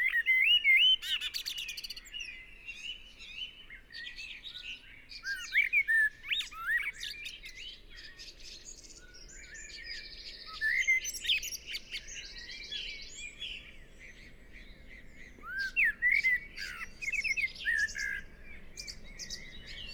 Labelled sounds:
Common Blackbird (Turdus merula)
- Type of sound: song